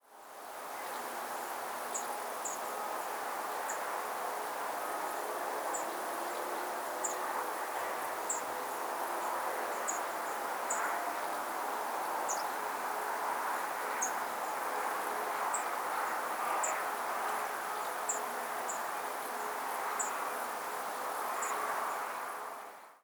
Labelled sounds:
Yellowhammer (Emberiza citrinella)
- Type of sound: begging call
- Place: Gemeinde Koblach (near Koblach), Feldkirch, Vorarlberg, Austria
- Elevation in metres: 420
- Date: 2022-08-21 19:30